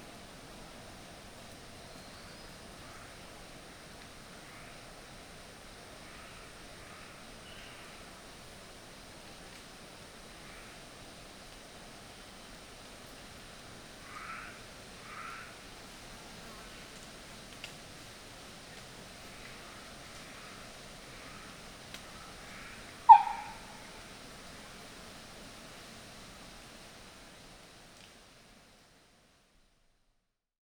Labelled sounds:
Metaphrynella pollicaris
- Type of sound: advertisement call